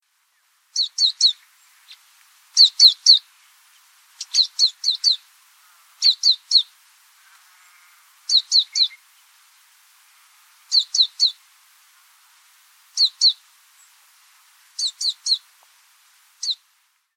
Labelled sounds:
Collared Sunbird (Hedydipna collaris)
- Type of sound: call
- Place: Southwell, near Port Alfred, Eastern Cape, South Africa
- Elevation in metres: 260
- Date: 2017-07-01 08:31
- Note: Calling from trees on roadside